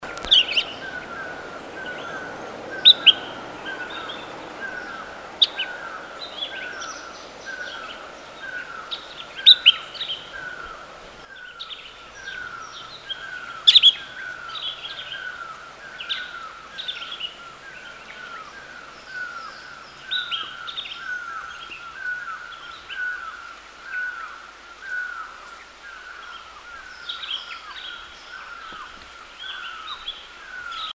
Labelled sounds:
Striated Bulbul (Alcurus striatus)
- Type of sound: call
- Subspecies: arctus
- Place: Kori La, Mongar, Bhutan
- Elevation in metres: 2000
- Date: 2012-11-19 16:00
- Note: Several birds moving through open canopy next to the road